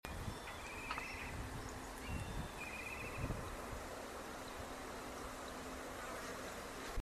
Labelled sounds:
Black Kite (Milvus migrans)
- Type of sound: flight call
- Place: Margem do Rio Minho, Vila Nova de Cerveira, Viana do Castelo, Portugal
- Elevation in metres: 0
- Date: 2019-07-20 13:57